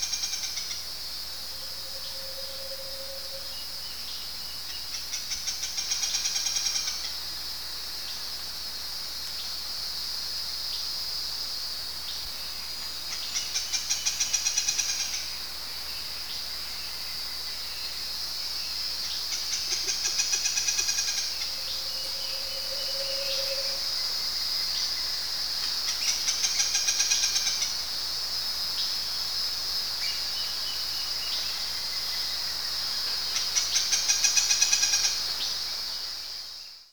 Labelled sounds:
Lineated Foliage-gleaner (Syndactyla subalaris)
- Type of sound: song